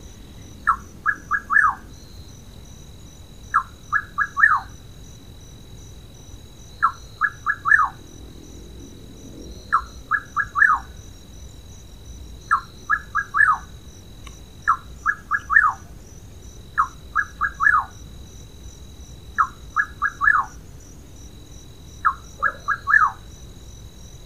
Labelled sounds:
Rufous Nightjar (Antrostomus rufus)
- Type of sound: aberrant, song
- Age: adult
- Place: Maceió, Maceió, Alagoas, Brazil
- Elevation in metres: 70
- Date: 2022-07-15 01:30